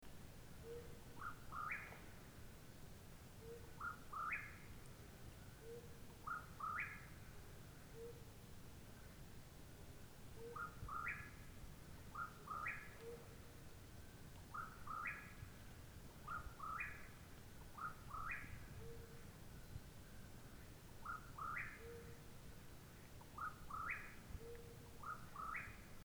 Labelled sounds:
Flammulated Owl (Psiloscops flammeolus)
- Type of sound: song
- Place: Cibola National Forest (near Magdalena), Socorro County, New Mexico, United States
- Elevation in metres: 2600
- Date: 2015-05-23 22:00
- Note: This recording was made with a Zoom H6 digital recorder and a Sennheiser MKE-600 shotgun mic. The sound was processed using Adobe Audition's Adaptive Noise Removal filter, though the recording conditions were excellent and very little noise has been removed. The bird sounded like it was up on the canyon rim and thus probably 200m distant. The nearby Mexican Whip-poor-wills were considerably louder and dominate this recording. The owl would do a long series of its single hoots that lasted several minutes, then be silent for 10-15 minutes, then start up again. This went on for the better part of an hour